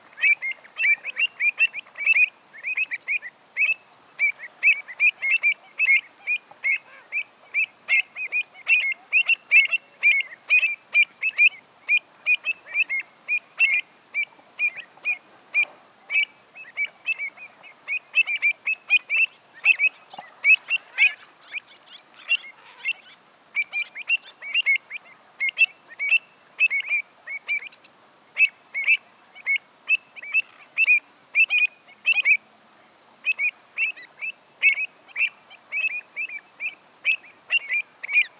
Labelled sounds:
Pied Avocet (Recurvirostra avosetta)
- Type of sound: call, flight call
- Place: Hyères, Var, Provence-Alpes-Côte d'Azur, France
- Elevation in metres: 0
- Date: 2017-06-17 20:00